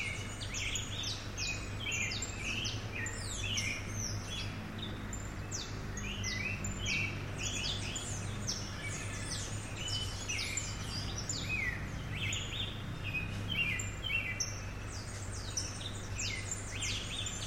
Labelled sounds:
Black-billed Thrush (Turdus ignobilis)
- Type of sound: dawn song